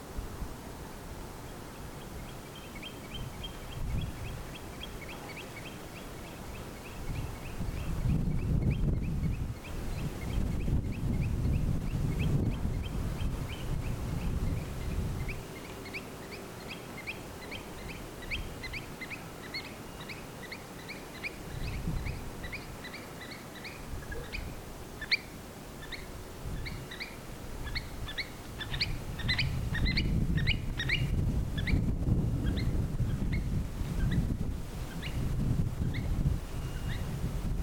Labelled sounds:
Eurasian Stone-curlew (Burhinus oedicnemus)
- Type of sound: nocturnal flight call
- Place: Arrondissement de Chinon (near Langeais), Indre-et-Loire, Centre-Val de Loire, France
- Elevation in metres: 70
- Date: 2023-03-07 22:03